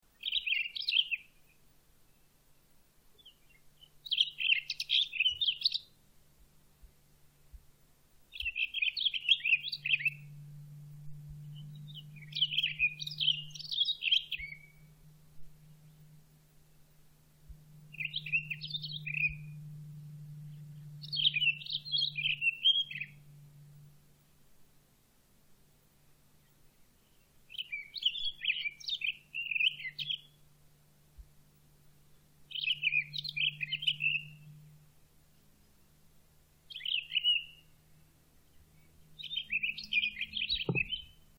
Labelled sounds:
Townsend's Solitaire (Myadestes townsendi)
- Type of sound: song
- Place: Great Sand Dunes National Park campground, Alamosa County, Colorado, United States
- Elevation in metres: 2500
- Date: 2016-10-24 07:24
- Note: Short phrases sung for extended period. Multiple Solitaires were present in a Pinyon-Juniper grove, singing from first light for at least another hour. In this recording a second bird can be heard singing also. Morning was chilly and overcast, but no wind. Recording made with Sennheiser MKE600 Mic attached to iPhone